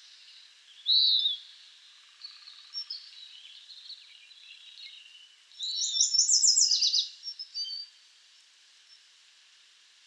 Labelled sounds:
American Yellow Warbler (Setophaga aestiva)
- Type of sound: song